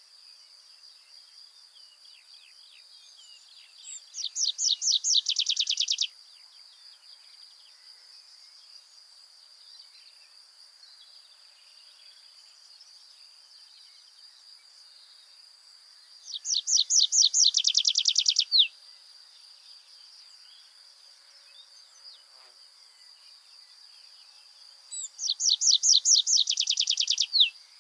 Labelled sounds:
Tree Pipit (Anthus trivialis)